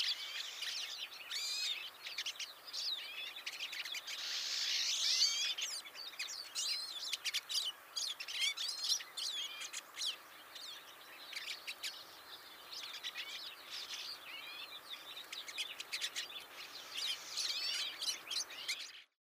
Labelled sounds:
Pine Siskin (Spinus pinus)